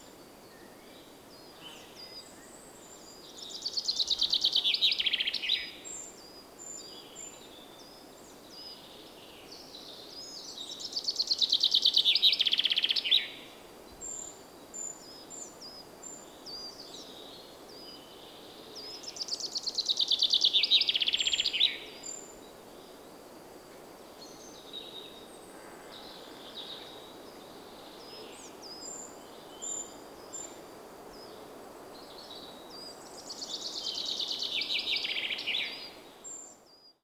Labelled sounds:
Common Chaffinch (Fringilla coelebs)
- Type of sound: song